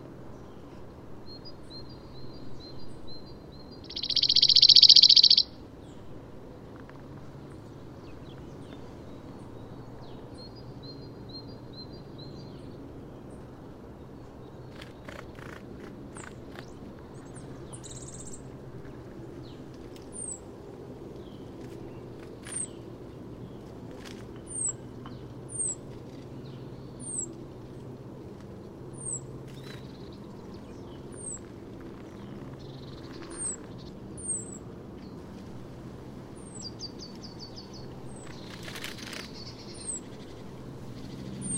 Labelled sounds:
Cirl Bunting (Emberiza cirlus)